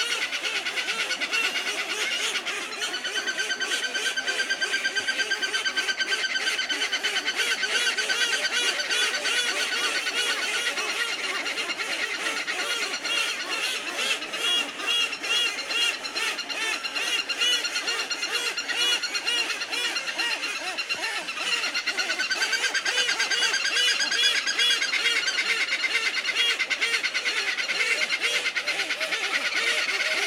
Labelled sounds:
Westland Petrel (Procellaria westlandica)